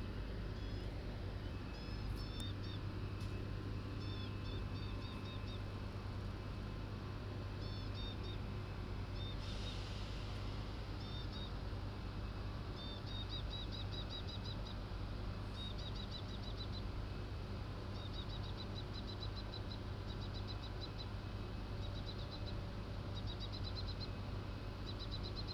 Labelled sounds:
Ashy Prinia (Prinia socialis)